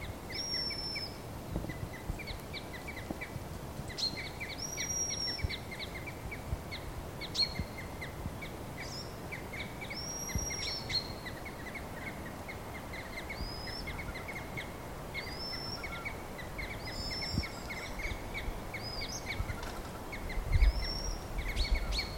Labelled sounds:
Eurasian Pygmy Owl (Glaucidium passerinum)